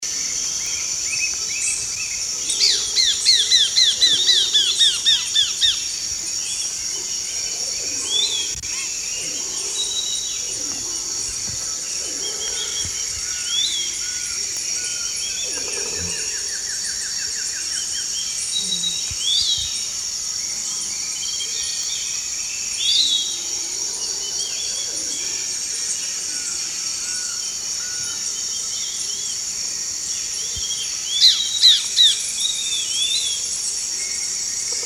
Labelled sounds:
Grey-capped Flycatcher (Myiozetetes granadensis)
- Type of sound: call
- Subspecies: obscurior
- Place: Sucumbíos: 'Sacha Lodge', n bank Río Napo, Ecuador
- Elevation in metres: 230
- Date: 1994-12-28 06:05